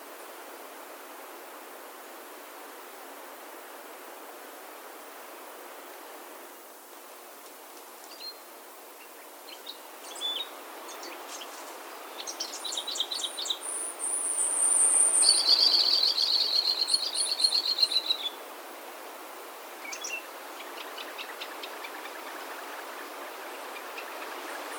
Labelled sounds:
Large-footed Finch (Pezopetes capitalis)